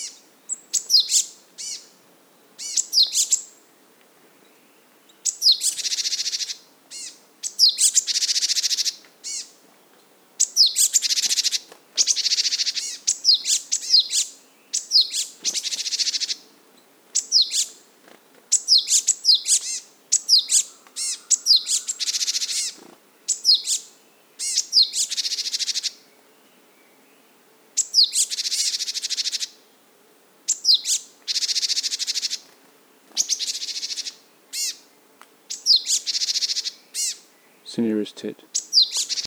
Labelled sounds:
Japanese Tit (Parus minor)
- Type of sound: call